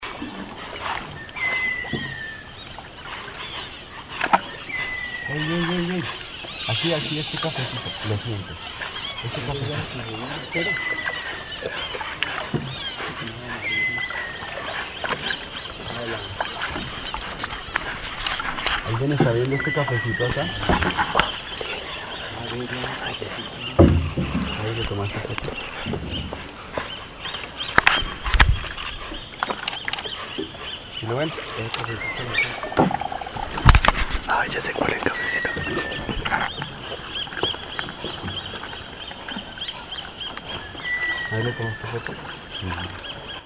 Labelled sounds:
Cinnamon Attila (Attila cinnamomeus)
- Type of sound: song
- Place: San Jose de Guaviare - Departamento del Guaviare, Colombia
- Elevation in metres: 50
- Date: 2012-06-28 06:48